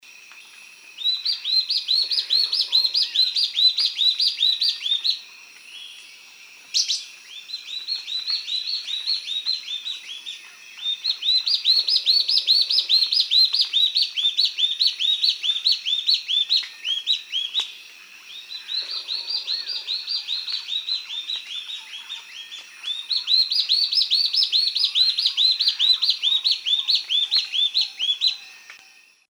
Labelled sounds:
Spot-backed Antbird (Hylophylax naevius)
- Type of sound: call, song
- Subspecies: inexpectatus
- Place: Reserva Extrativista Alto Juruá. Caipora, Brazil
- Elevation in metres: 230
- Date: 1999-09-19 06:05
- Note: Terra firme forest. Pair, singing together after playback